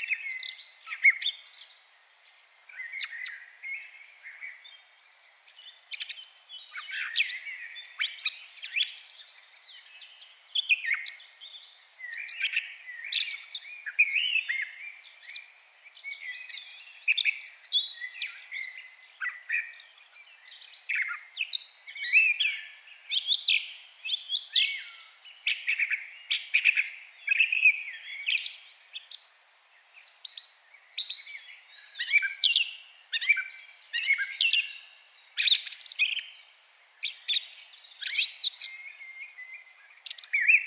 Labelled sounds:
Song Thrush (Turdus philomelos)